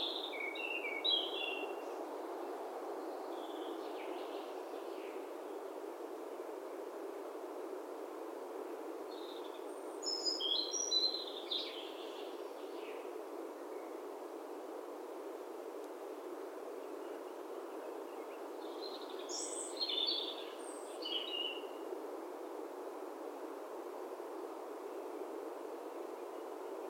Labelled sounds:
European Robin (Erithacus rubecula)
- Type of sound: song